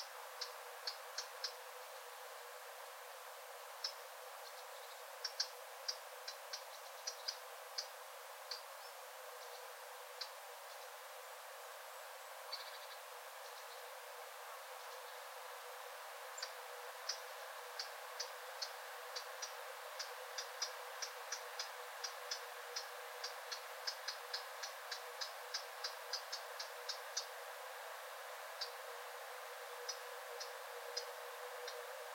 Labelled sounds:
Eurasian Blackcap (Sylvia atricapilla)
- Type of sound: alarm call